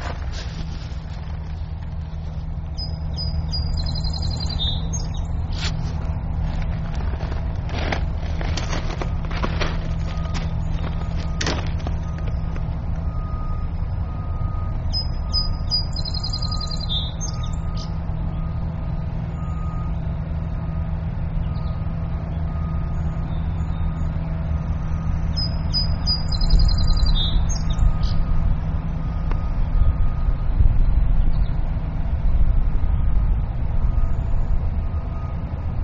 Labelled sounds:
Song Sparrow (Melospiza melodia)
- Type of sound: song